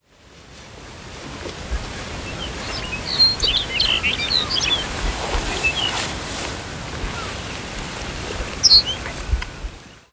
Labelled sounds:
Lapland Longspur (Calcarius lapponicus)
- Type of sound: flight call, song
- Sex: male
- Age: adult
- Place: Safety Sound Bridge area, Nome Census Area, Alaska, United States
- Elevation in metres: 0
- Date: 2023-06-01 23:59
- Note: call is at the end of recording